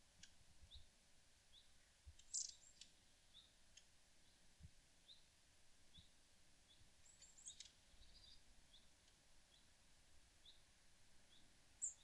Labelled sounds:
Long-tailed Tit (Aegithalos caudatus)
- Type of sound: call